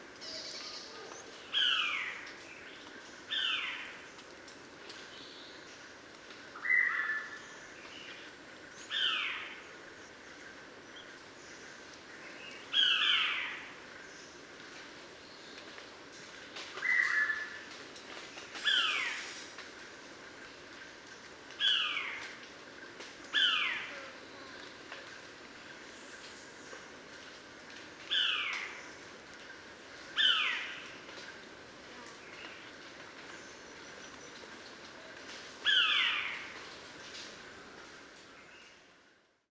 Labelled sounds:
Bar-bellied Pitta (Hydrornis elliotii)
- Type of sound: call, song
- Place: Cat Tien National Park, Cochinchina, Vietnam
- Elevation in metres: 70
- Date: 2013-01-02 11:05